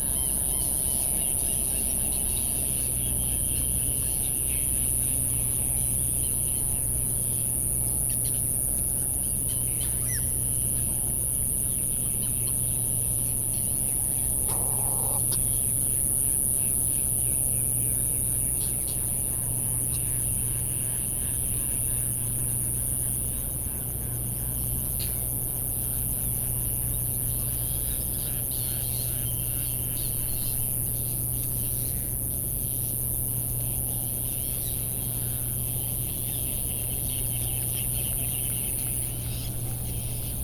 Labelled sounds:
Bonin Petrel (Pterodroma hypoleuca)